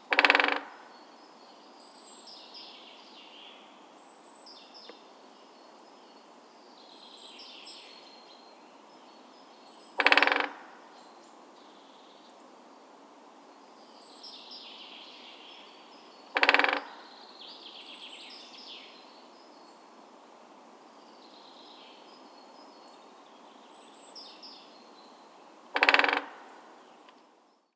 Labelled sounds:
Great Spotted Woodpecker (Dendrocopos major)
- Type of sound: drumming